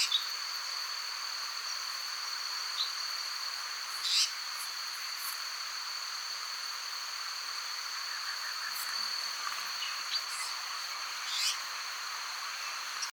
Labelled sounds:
Yellow-eyed Black Flycatcher (Melaenornis ardesiacus)